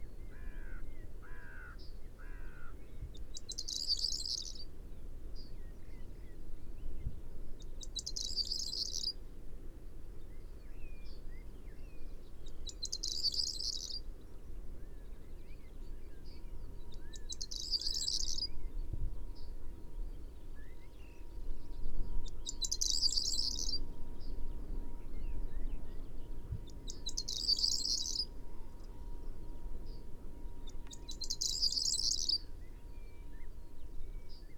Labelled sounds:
Corn Bunting (Emberiza calandra)
- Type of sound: song